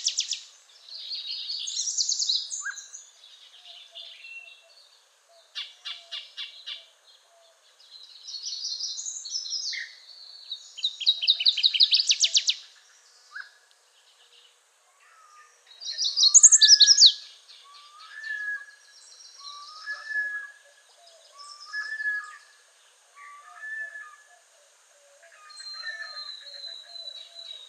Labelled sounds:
Grey Hawk (Buteo plagiatus)
- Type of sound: song